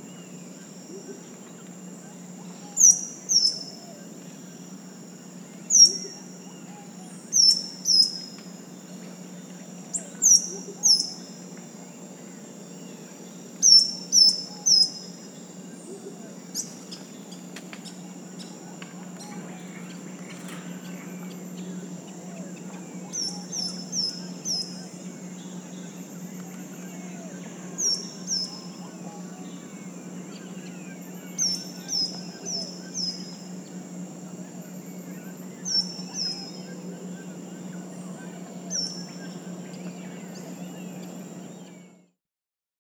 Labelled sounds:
Blue-backed Tanager (Cyanicterus cyanicterus)